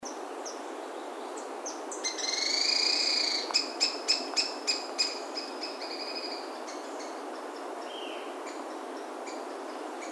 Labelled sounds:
Plumbeous-crowned Tyrannulet (Phyllomyias plumbeiceps)
- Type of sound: long chatter
- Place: South of Cerro Huicsacunga, Amazonas dept., Peru
- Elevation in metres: 1950
- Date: 2008-07-25 10:05